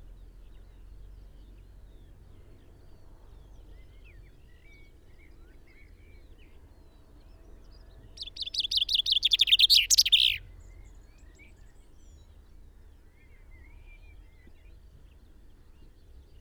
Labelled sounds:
Common Chaffinch (Fringilla coelebs)
- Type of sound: song